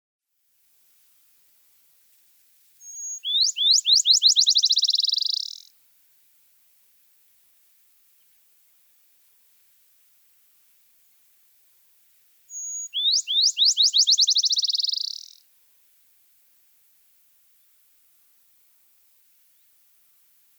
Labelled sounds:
Black-chinned Sparrow (Spizella atrogularis)
- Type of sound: song
- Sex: male
- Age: adult
- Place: Otay Mountain, near Dulzura, San Diego County, California, United States
- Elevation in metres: 1000
- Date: 2022-04-21 09:20